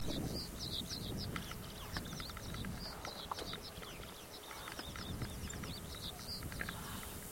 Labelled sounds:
Blyth's Pipit (Anthus godlewskii)
- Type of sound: song
- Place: Erdene, Töv, Mongolia
- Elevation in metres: 1600
- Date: 2017-06-01 08:00